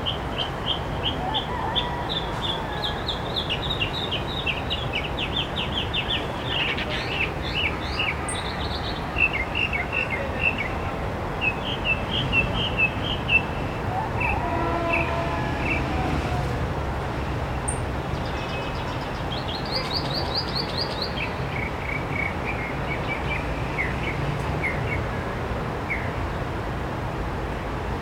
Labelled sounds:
Northern Mockingbird (Mimus polyglottos)
- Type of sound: song